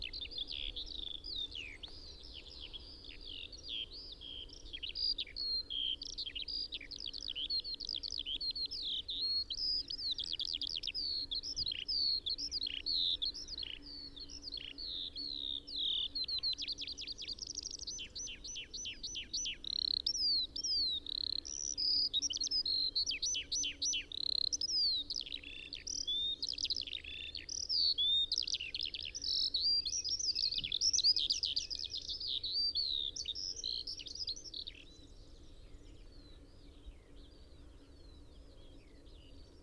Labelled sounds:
Eurasian Skylark (Alauda arvensis)
- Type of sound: song
- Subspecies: arvensis
- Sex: male
- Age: adult
- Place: Ryedale District (near West Lutton), North Yorkshire, England, United Kingdom
- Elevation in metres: 110
- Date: 2020-06-01 07:33
- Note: Skylark song ... dpa 4060s in parabolic to MIxPre3 ... not edited ... background noise